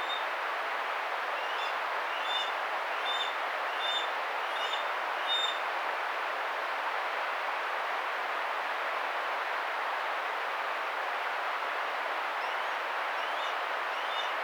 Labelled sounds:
Harris's Hawk (Parabuteo unicinctus)